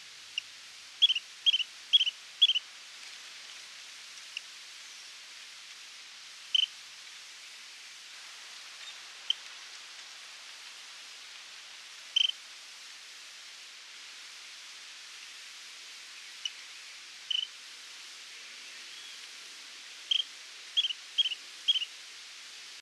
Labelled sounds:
Hangnest Tody-Tyrant (Hemitriccus nidipendulus)